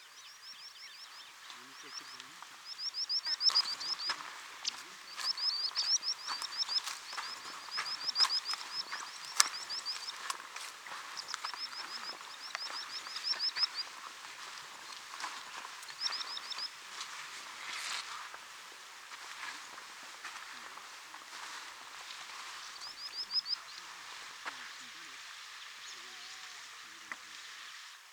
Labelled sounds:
Common Sandpiper (Actitis hypoleucos)
- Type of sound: flight call
- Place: Zereg, Khovd, Mongolia
- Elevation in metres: 1100
- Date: 2022-09-04 08:30